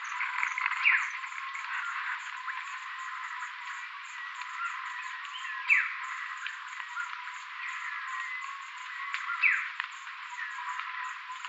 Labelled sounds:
Black-backed Puffback (Dryoscopus cubla)
- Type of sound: call, song
- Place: Arabuko-Sokoke Forest, Kenya
- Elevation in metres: 60
- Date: 2022-04-21 07:30
- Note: song/call